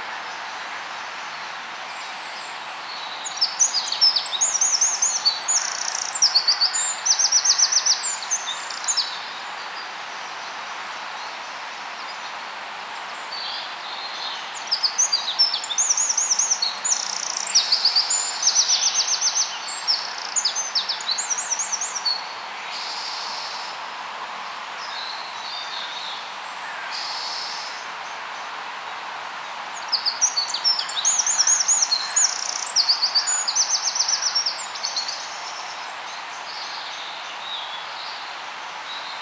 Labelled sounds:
Eurasian Wren (Troglodytes troglodytes)
- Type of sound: song